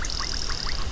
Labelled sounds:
Sickle-winged Nightjar (Eleothreptus anomalus)
- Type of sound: song
- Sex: male
- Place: Reserva Natural Rincón de Santa María. Ituzaingó, Corrientes, Argentina
- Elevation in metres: 90
- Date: 2015-11-17 20:00
- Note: Esta voz es de un individuo macho, fue grabada cuando el ave estaba posada sobre un camino vehicular que cruza un área de pastizal